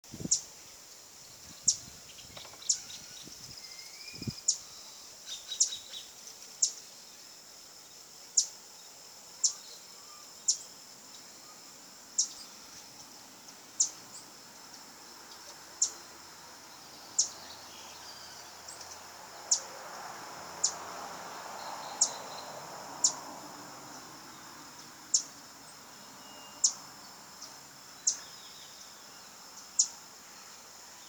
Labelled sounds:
American Redstart (Setophaga ruticilla)
- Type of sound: call
- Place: Finca Cashapa, Rio Amarillo, Sta. Rita de Copán, Honduras
- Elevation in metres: 700
- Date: 2014-12-03 14:00
- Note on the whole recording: A female calling from a perch